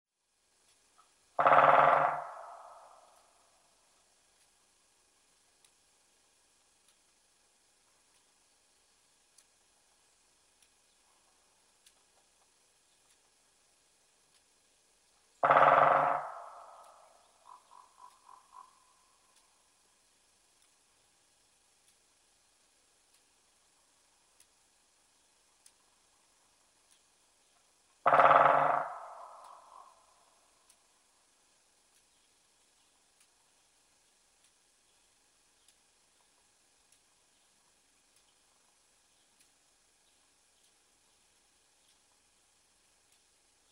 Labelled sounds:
Great Spotted Woodpecker (Dendrocopos major)
- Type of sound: call, drumming
- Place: Elistvere, Tartu vald, Tartu Maakond, Estonia
- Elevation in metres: 60
- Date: 2018-01-14 09:34